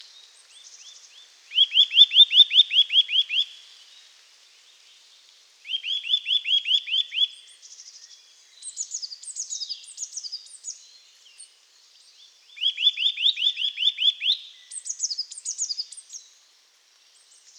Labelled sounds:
Eurasian Nuthatch (Sitta europaea)
- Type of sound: song
- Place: Moisson, Yvelines, Île-de-France, France
- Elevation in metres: 30
- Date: 2020-03-14 07:30